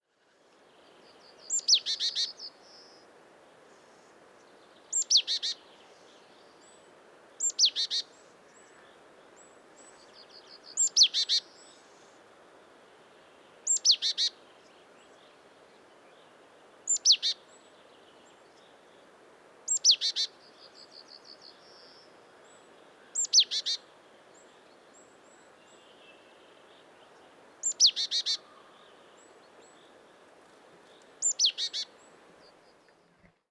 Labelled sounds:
Great Tit (Parus major)
- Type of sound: song
- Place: Suureranna küla (near Suureranna), Hiiumaa vald, Hiiu maakond, Estonia
- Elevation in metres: 10
- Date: 2022-04-30 17:30